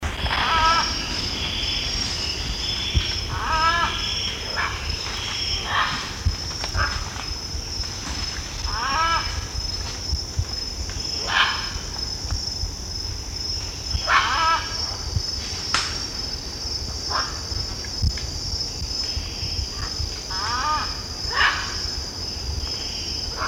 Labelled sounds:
Scarlet Macaw (Ara macao)
- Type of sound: call
- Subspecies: macao
- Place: Orellana: 'Maxus' road km 37 (27 km SSE Pompeya), Ecuador
- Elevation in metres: 250
- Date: 1994-07-11